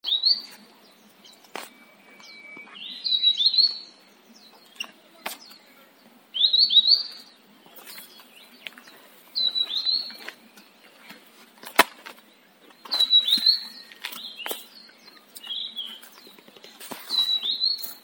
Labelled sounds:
Grey-headed Canary-flycatcher (Culicicapa ceylonensis)
- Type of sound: song
- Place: Laoshan Forest Park, Nanjing Shi, Jiangsu Sheng, China
- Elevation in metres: 200
- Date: 2021-05-28 14:00